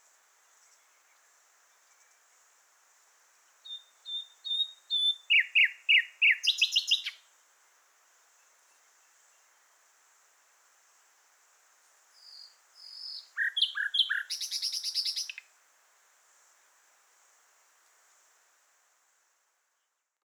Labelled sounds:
Common Nightingale (Luscinia megarhynchos)
- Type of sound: song